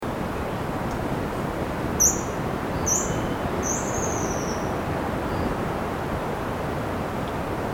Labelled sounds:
Bronzy Inca (Coeligena coeligena)
- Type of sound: flight call
- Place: El Incienso, Peru
- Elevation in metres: 2100
- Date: 2016-10-06 06:30
- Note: call when bird took off